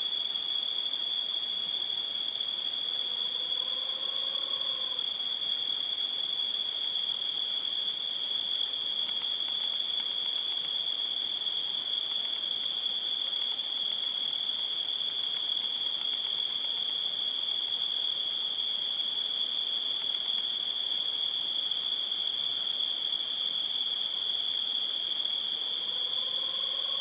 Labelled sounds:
West Peruvian Screech Owl (Megascops roboratus)
- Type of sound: song